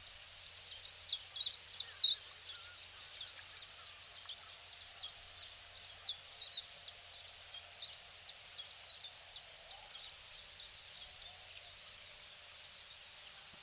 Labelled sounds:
Common Chiffchaff (Phylloscopus collybita)